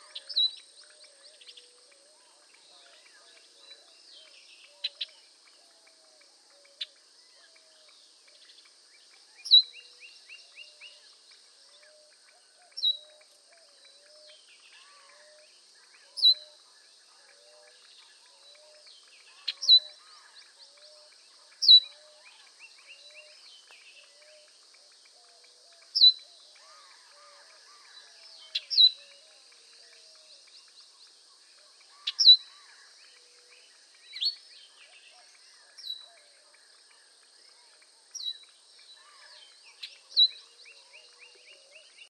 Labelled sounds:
Orchard Oriole (Icterus spurius)